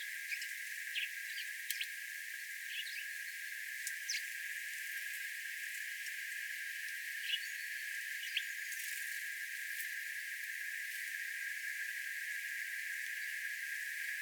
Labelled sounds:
Eurasian Tree Sparrow (Passer montanus)